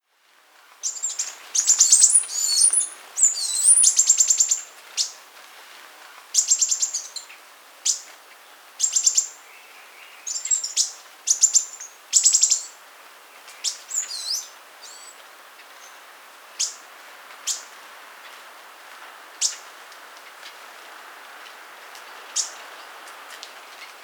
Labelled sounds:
Mrs. Gould's Sunbird (Aethopyga gouldiae)
- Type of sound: call, song
- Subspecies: dabryii
- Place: Phu Chi Dao, Wiang Kaen District, Chiang Rai, Thailand
- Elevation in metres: 1600
- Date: 2023-12-17 10:08
- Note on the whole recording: Unusual to record the song during migration